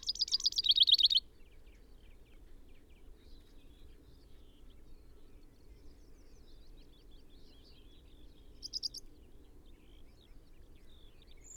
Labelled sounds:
Common Chaffinch (Fringilla coelebs)